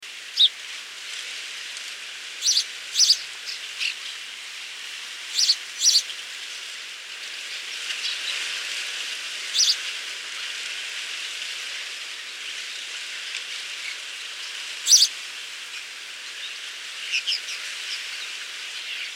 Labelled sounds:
American Cliff Swallow (Petrochelidon pyrrhonota)
- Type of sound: flight call
- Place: Thermal, Imperial County, California, United States
- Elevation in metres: -60
- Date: 2015-05-14 06:10